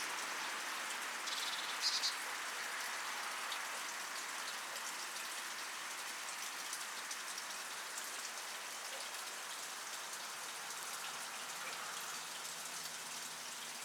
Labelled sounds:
Eurasian Blue Tit (Cyanistes caeruleus)
- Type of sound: call